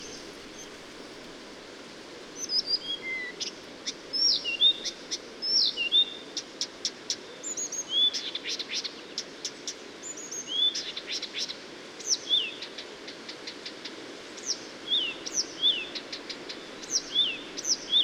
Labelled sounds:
Blyth's Reed Warbler (Acrocephalus dumetorum)
- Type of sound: song
- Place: Grästorp Municipality, Västra Götalands län, Sweden
- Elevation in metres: 50
- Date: 2017-06-27 08:30